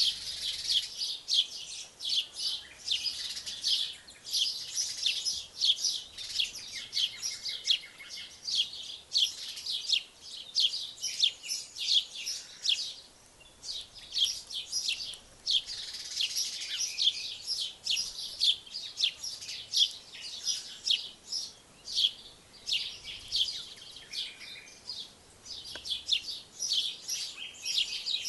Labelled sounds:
House Sparrow (Passer domesticus)